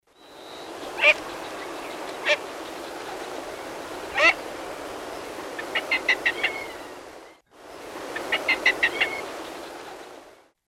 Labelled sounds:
Andean Teal (Anas andium)
- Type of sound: call
- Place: Cotopaxi: Laguna de Limpiopungo, Ecuador
- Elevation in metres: 3850
- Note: Moore et al. 2013: Bird Sounds of Ecuador DVD Last part looped once